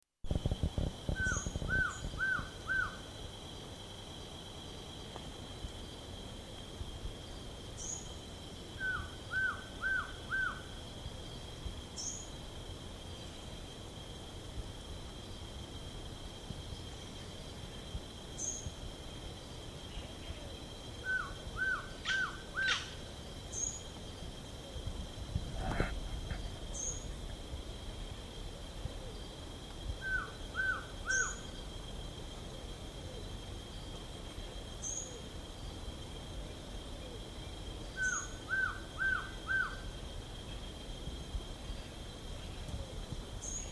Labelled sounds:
Black-throated Trogon (Trogon rufus)
- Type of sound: song
- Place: Parque Estadual Mata dos Godoy, Londrina, Parana, Brazil
- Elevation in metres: 600
- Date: 2009-06-23 9:00